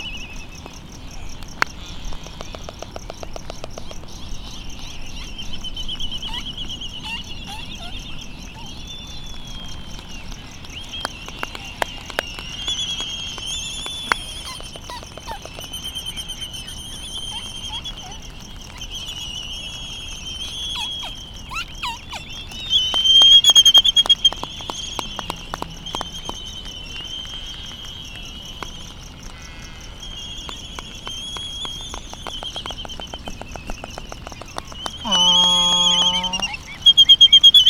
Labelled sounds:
Laysan Albatross (Phoebastria immutabilis)